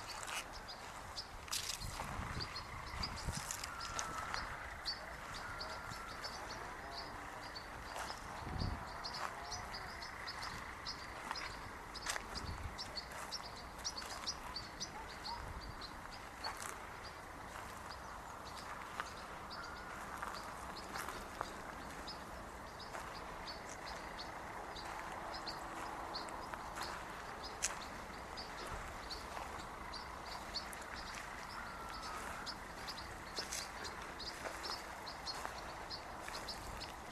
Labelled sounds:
European Pied Flycatcher (Ficedula hypoleuca)
- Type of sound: call